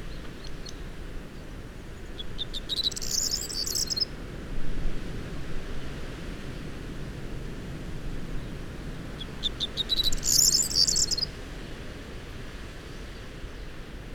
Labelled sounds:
Corn Bunting (Emberiza calandra)
- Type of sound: song